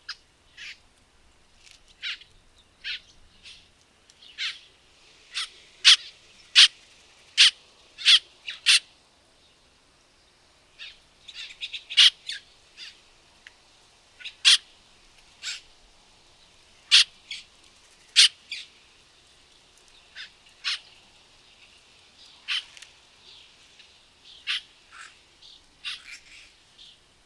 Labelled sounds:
Tricolored Blackbird (Agelaius tricolor)
- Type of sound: call